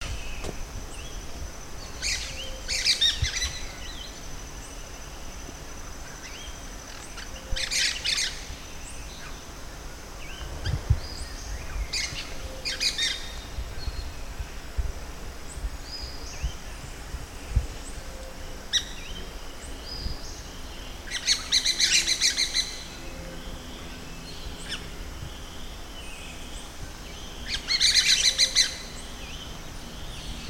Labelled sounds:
Santarem Parakeet (Pyrrhura amazonum)
- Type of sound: alarm call
- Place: Pacajá, Pará, Brazil
- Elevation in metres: 50
- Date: 2018-01-17 08:00